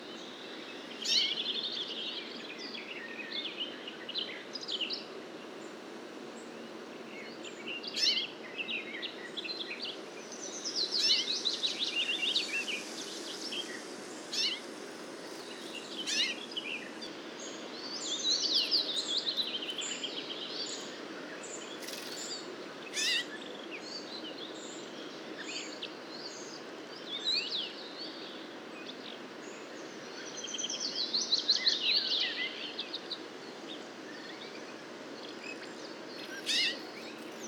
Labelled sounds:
Common Rosefinch (Carpodacus erythrinus)
- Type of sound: call, song
- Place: Obbola, Umeå, Västerbottens län, Sweden
- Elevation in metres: 10
- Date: 2018-06-02 07:00